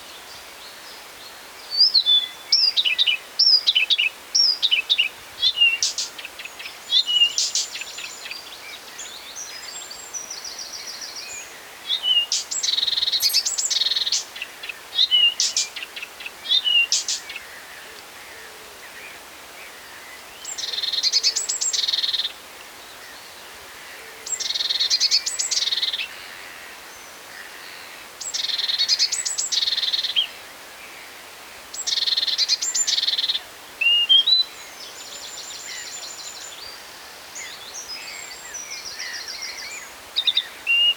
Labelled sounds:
Blyth's Reed Warbler (Acrocephalus dumetorum)
- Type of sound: song